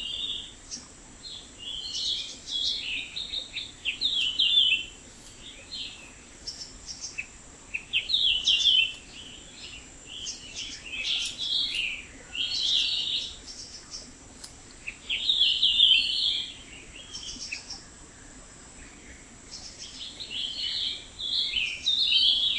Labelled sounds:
Puff-backed Bulbul (Euptilotus eutilotus)
- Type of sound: song